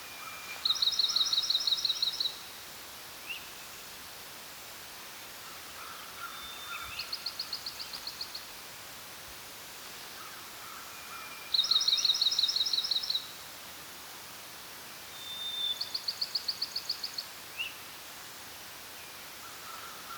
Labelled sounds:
Bachman's Sparrow (Peucaea aestivalis)
- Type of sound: song